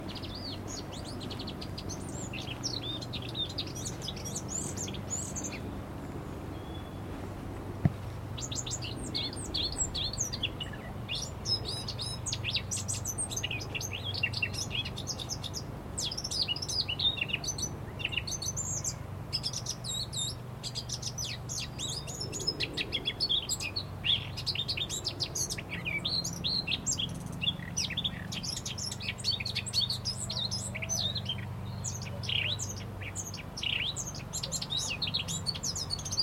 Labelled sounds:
Eurasian Blackcap (Sylvia atricapilla)
- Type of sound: song, subsong
- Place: Rhein-Kreis Neuss (near Neuss), Düsseldorf, Nordrhein-Westfalen, Germany
- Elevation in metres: 40
- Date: 2022-04-21 17:00